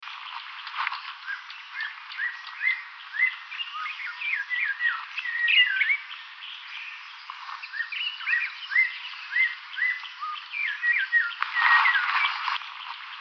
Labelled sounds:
Red-capped Robin-Chat (Cossypha natalensis)
- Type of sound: song
- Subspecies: intensa
- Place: Gwassi Hills, Kenya
- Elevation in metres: 2200
- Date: 2015-10-29 11:00
- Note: Noteworthy in that the first part of the phrase is mimicking of Pallid Honeyguide